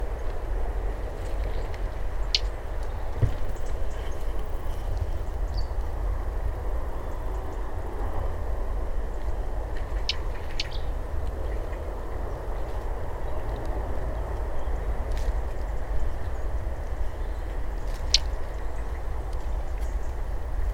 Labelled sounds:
Dusky Warbler (Phylloscopus fuscatus)
- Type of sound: call
- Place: Gâvres, Morbihan, Bretagne, France
- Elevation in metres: 0
- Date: 2020-10-16 11:30